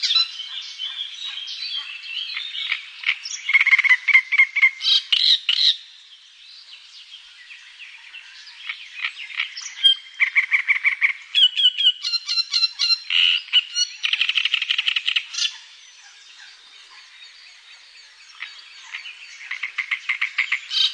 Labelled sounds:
Great Reed Warbler (Acrocephalus arundinaceus)
- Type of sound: song